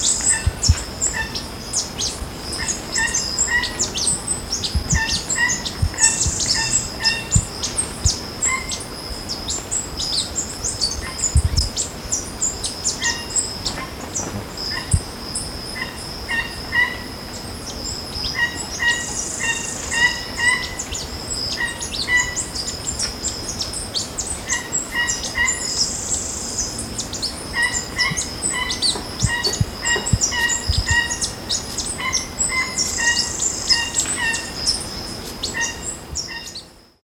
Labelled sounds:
Plushcap (Catamblyrhynchus diadema)
- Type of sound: song